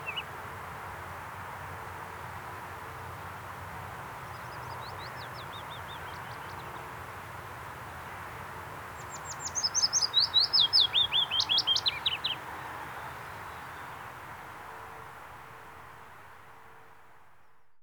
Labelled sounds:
Willow Warbler (Phylloscopus trochilus)
- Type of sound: song